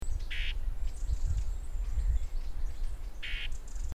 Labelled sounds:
Common Whitethroat (Curruca communis)
- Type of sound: call
- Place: Great Britain (near Manton), Rutland, England, United Kingdom
- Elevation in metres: 90
- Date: 2020-08-13 08:00
- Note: Calls from bird in brambles